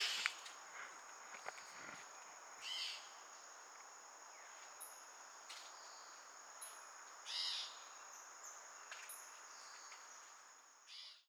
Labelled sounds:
Chestnut-backed Antbird (Poliocrania exsul)
- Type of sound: call
- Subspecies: occidentalis
- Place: Puntarenas Province, Costa Rica
- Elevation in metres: 50
- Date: 2017-11-20 09:00
- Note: SennheiserME66-K6/ZOOM H2n ; High Pass Filter 1000Hz 6db, Low Pass Filter 8000Hz 6db